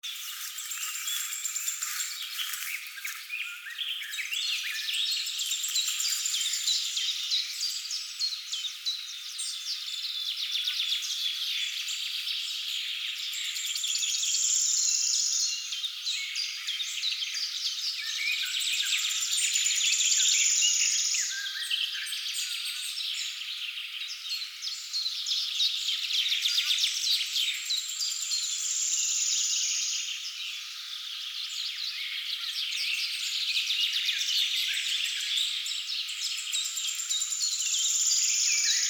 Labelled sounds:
Wood Warbler (Phylloscopus sibilatrix)
- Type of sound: song
- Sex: male
- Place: Urzhumskoye lesnichestvo, Zvenigovsky District, Mari El Republic, Russian Federation
- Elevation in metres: 70
- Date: 2014-05-22 08:30